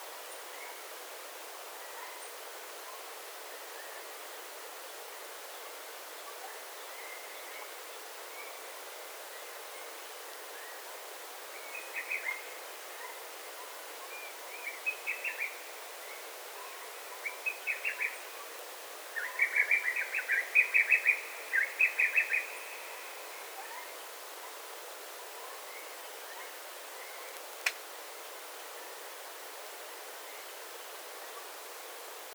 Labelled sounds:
Lesser Cuckoo (Cuculus poliocephalus)
- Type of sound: song